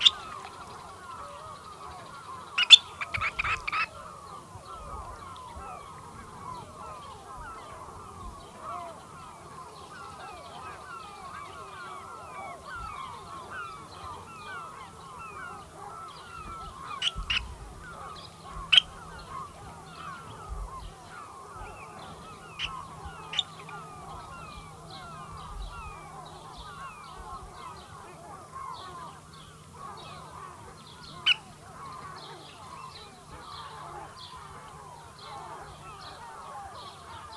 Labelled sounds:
Purple Sandpiper (Calidris maritima)
- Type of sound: call